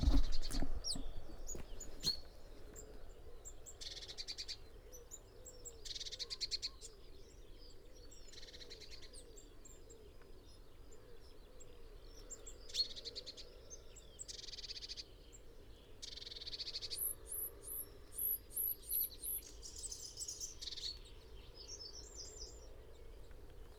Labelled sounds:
Eurasian Blue Tit (Cyanistes caeruleus)
- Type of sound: call
- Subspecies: obscurus
- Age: adult
- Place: Ryedale District, (near Helperthorpe), North Yorkshire, England, United Kingdom
- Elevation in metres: 80
- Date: 2022-04-13 07:12